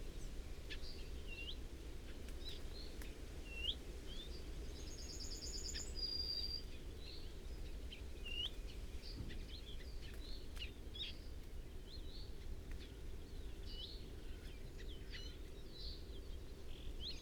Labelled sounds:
Willow Warbler (Phylloscopus trochilus)